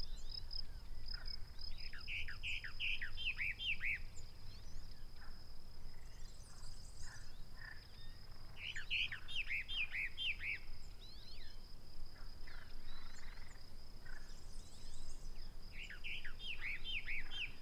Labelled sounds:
Western Orphean Warbler (Curruca hortensis)